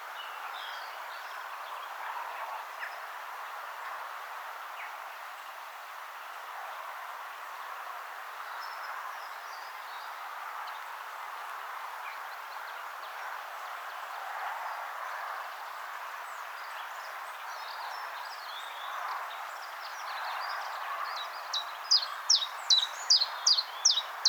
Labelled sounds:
Common Chiffchaff (Phylloscopus collybita)
- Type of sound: song